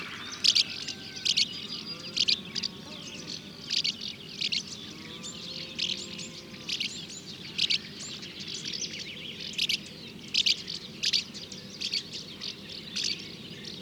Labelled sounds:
Common House Martin (Delichon urbicum)
- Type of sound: call
- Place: Penderi, Valles pagasts, Latvia
- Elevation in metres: 40
- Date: 2005-07-05 06:00